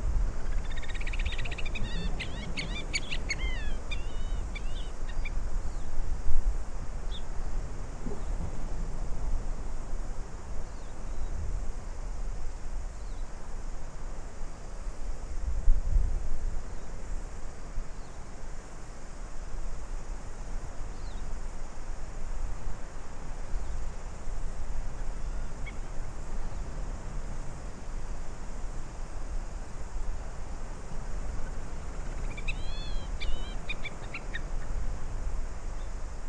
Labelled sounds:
Variable Oystercatcher (Haematopus unicolor)
- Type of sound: song